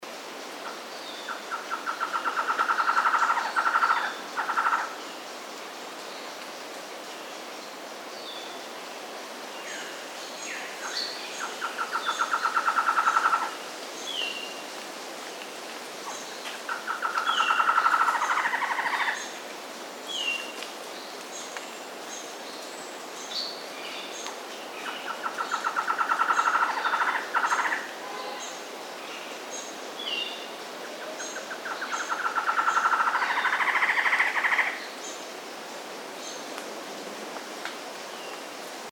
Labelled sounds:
Black-headed Trogon (Trogon melanocephalus)
- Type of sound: song
- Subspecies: melanocephalus
- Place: Campamento La Jungla, Catemaco, Veracruz, Mexico
- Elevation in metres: 360
- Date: 2009-03-20 09:30